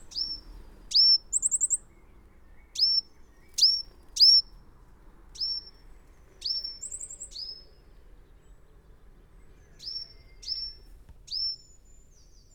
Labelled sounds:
Coal Tit (Periparus ater)
- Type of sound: call
- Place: Ryedale District (near Helperthorpe), North Yorkshire, England, United Kingdom
- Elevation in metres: 80
- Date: 2017-03-26 08:10